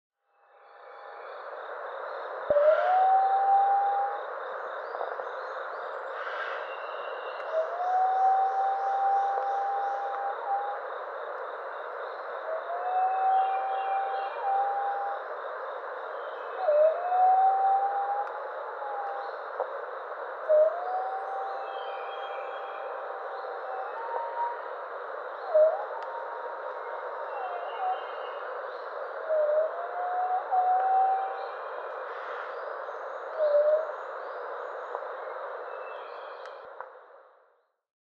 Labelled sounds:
Taiwan Green Pigeon (Treron formosae)
- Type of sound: song
- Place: Amami forest, south-east part of Amami, Japan
- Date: 2015-05-30 6:00